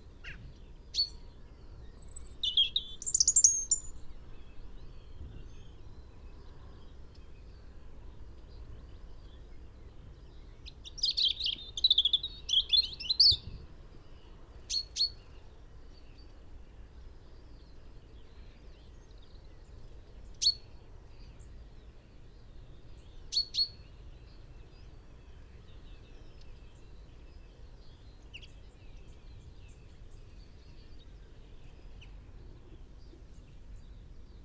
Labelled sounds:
European Robin (Erithacus rubecula)
- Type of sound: song